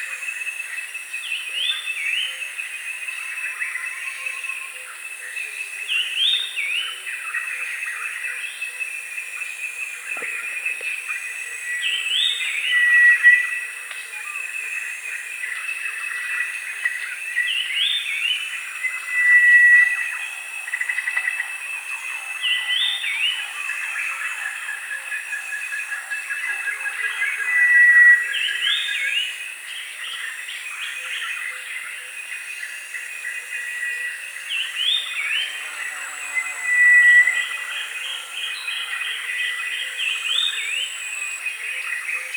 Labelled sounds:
Brown Illadopsis (Illadopsis fulvescens)
- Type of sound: song